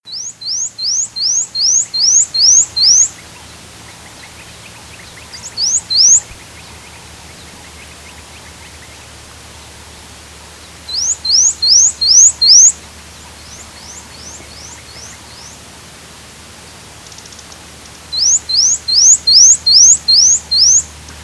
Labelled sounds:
Cape Penduline Tit (Anthoscopus minutus)
- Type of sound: song
- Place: Grahamstown, Western District, Eastern Cape, South Africa
- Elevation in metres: 650
- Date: 2015-06-06 10:30
- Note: Calls given by a single bird in response to playback. Volume increased slightly. The bird was perched atop a large Acacia karoo whilst giving these calls